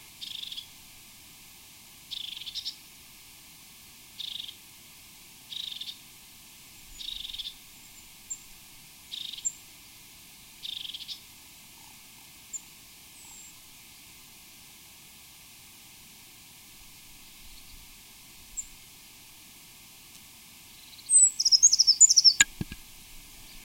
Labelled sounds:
African Blue Tit (Cyanistes teneriffae)
- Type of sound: call